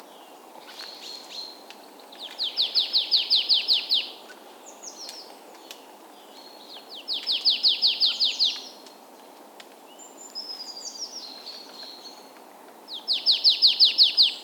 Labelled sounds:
Marsh Tit (Poecile palustris)
- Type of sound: song
- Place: Rheindelta - Rheinholz, Gaißau, Vorarlberg, Austria
- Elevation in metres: 420
- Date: 2021-02-14 8:15
- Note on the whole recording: probably same individual as XC621605